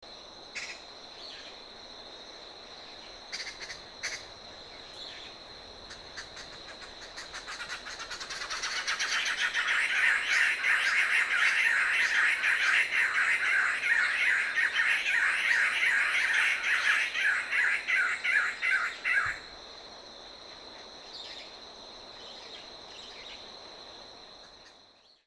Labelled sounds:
Blackcap Babbler (Turdoides reinwardtii)
- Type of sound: song
- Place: Kaffrine, Senegal
- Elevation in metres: 10
- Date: 2007-02-04 06:00